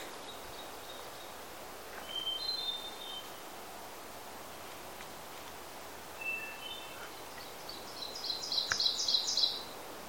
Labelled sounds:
Hermit Thrush (Catharus guttatus)
- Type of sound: song
- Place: Burrillville, Providence County, Rhode Island, United States
- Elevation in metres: 190
- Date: 2015-05-14 7:00
- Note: Recorded with Canon EOS Rebel T3i built-in mic. Filtered for noise and slightly amplified with Audacity. Habitat: Relatively open secondary forest. Behavior: Singing occasionally in distance, not seen. Conditions: Slightly cloudy, slight breeze, warm morning